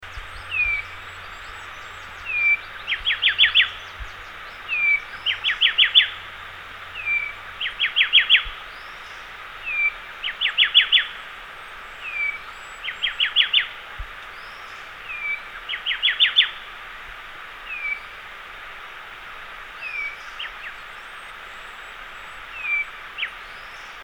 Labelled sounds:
Fulvous Wren (Cinnycerthia fulva)
- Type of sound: song
- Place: Wayquechas, Manu Road, Cusco, Peru
- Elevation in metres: 2900
- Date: 2015-06-07 08:30
- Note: On a bamboo (Chusquea) thicket along the Canopy Trail